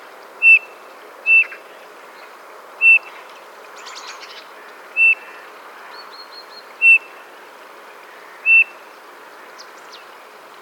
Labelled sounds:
Eurasian Bullfinch (Pyrrhula pyrrhula)